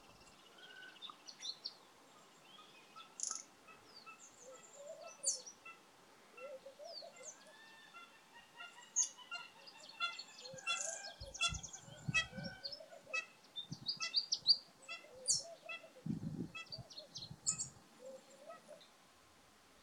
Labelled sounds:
Hamerkop (Scopus umbretta)
- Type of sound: call
- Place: Abha, Aseer Province, Saudi Arabia
- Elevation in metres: 2500
- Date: 2020-07-28 13:00
- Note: A pair flying by while I was recording Yemen Thrush